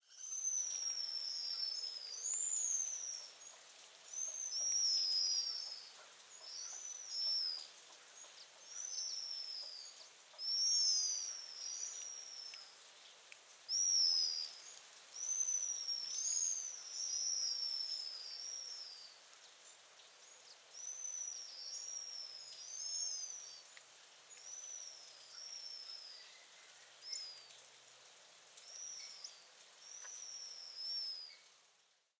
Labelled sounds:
Pigeon Guillemot (Cepphus columba)
- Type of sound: alarm call, call
- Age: adult
- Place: Budd Inlet, Thurston County, Washington, United States
- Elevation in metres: -30
- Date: 2023-07-19 08:00
- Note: Alarm/scream calls from PIGUs on the water nearshore as American Crows arrive. High pass filter used to reduce distant traffic noise. No shortening between intervals. Habitat: rocky tidal shoreline, sheer bluff with mixed forest above. All PIGUs recorded were in the water nearshore. Behavior: Highly alert at crows as they approach directly between the PIGUs and their active burrows. The PIGUs did not swim away farther from shore, however. They stayed close and settled down after a while. Weather: sunny, calm, relatively warm